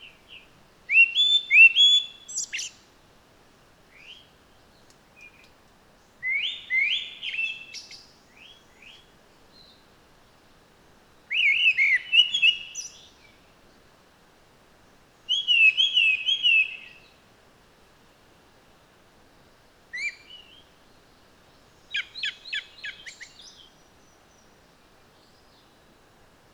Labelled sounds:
Grey-winged Blackbird (Turdus boulboul)
- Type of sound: song